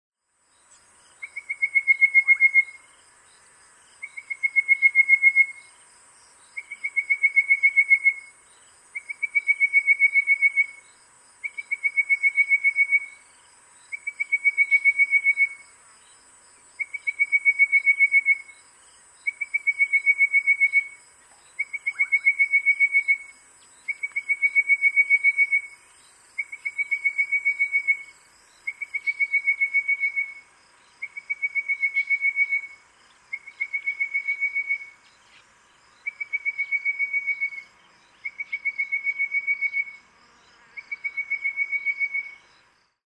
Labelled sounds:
Orange-breasted Bushshrike (Chlorophoneus sulfureopectus)
- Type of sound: song
- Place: Nylsvley Nature Reserve, Limpopo, South Africa
- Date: 2013-02-02 17:00